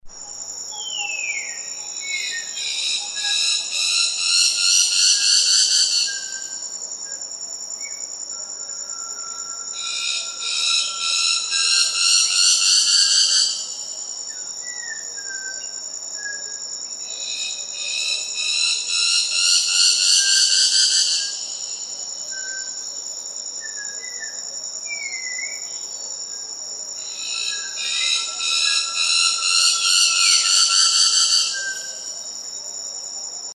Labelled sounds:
Fire-tufted Barbet (Psilopogon pyrolophus)
- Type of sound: song
- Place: Tapan Road, West Sumatra, Sumatra, Indonesia
- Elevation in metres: 1100
- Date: 2008-07-07 16:24